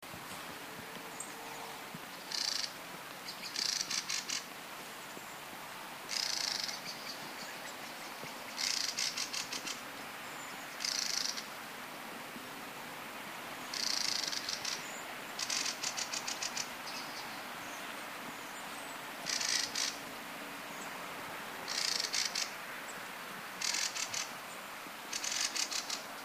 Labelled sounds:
Mistle Thrush (Turdus viscivorus)
- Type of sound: alarm call
- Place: Wallington Hall, Northumberland, United Kingdom
- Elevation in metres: 155
- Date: 2010-11-04 09:00
- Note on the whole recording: heavy rain in background